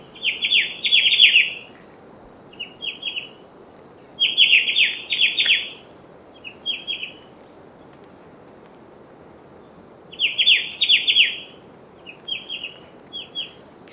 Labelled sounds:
Blyth's Shrike-babbler (Pteruthius aeralatus)
- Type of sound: call, song
- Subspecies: validirostris
- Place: Agamlok, East Sikkim, India
- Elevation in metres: 2100
- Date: 2019-10-01 07:55